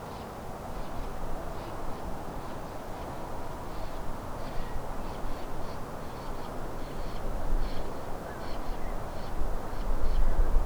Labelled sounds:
Common Snipe (Gallinago gallinago)
- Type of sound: nocturnal flight call
- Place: Drachten, Smallingerland, Friesland, Netherlands
- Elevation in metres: 0
- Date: 2023-10-08 20:30